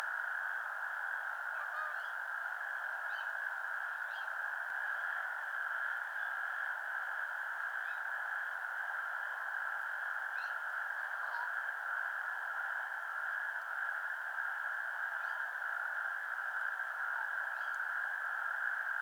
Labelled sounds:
Tawny Owl (Strix aluco)
- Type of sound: call
- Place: Offenbach (near Langen), Darmstadt, Hessen, Germany
- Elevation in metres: 130
- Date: 2024-04-06 20:30